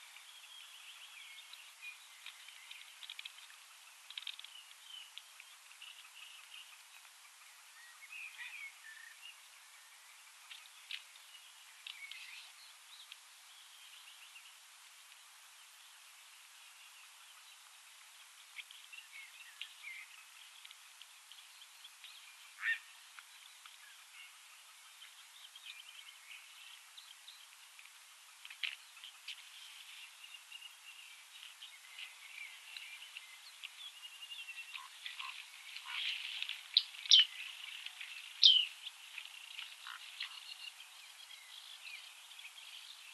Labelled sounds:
Bearded Reedling (Panurus biarmicus)
- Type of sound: call